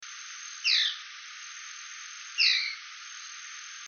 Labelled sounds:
White-bearded Manakin (Manacus manacus)
- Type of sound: song
- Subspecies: interior
- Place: Finca El Danubio, Morelia (Caquetá), Colombia
- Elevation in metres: 400
- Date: 2020-04-16 09:00